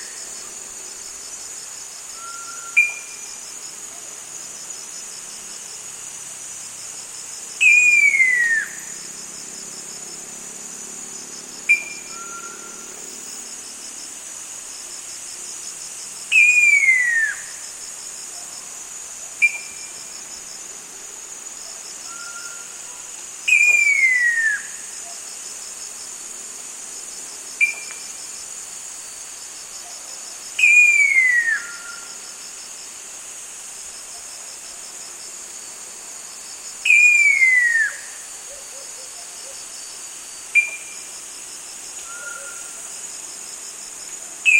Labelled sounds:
Great Eared Nightjar (Lyncornis macrotis)
- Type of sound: song